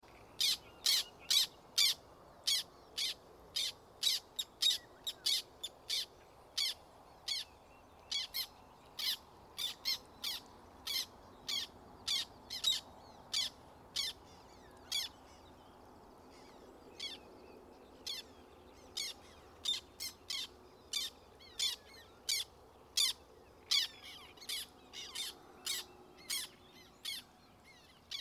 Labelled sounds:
Black Tern (Chlidonias niger)
- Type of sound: alarm call
- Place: Nereta, Neretas pagasts, Nereta Municipality, Latvia
- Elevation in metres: 80
- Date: 2016-06-30 07:40